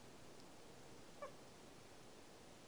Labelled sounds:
Golden Eagle (Aquila chrysaetos)
- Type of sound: "small talk" call of unknown function
- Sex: female
- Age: adult
- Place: Umeå, Umeå Municipality, Västerbottens län, Sweden
- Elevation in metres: 10
- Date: 2023-04-20 18:30
- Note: One (“soft”) unmodified call, of several types of “small talk” calls of unknown function recorded close to the nest, call likely made by the incubating female (for argument see for example XC842186; updated); presumably this type of calls can only be heard at short distance. Territory code: Ume02AC; coordinates given are not for that site but for the center of Umeå municipality. The recording was made within <100 m from the nest; recorder being deployed in October 2022 with delayed start date until 15 February 2023. Habitat: small hill with coniferous forest of pine (Pinus sylvestris) and spruce (Picea abies), altidude: approx. 290 m asl